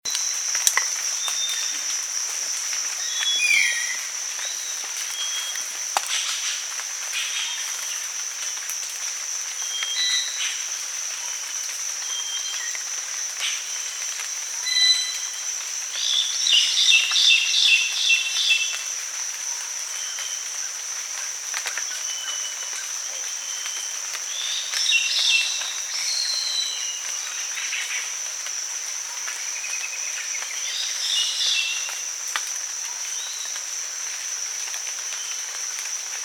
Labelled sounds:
Tschudi's Woodcreeper (Xiphorhynchus chunchotambo)
- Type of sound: call
- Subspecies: napensis
- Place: Allpahuayo-Mishana Reserve, Loreto, Peru
- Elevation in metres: 130
- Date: 2015-12-21 06:30